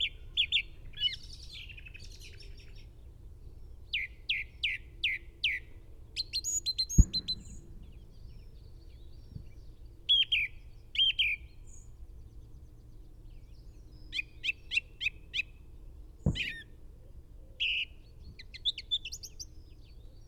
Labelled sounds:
Song Thrush (Turdus philomelos)
- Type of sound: song
- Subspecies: clarkei
- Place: Ryedale District (near West Heslerton), North Yorkshire, England, United Kingdom
- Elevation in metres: 170
- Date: 2018-03-28 06:45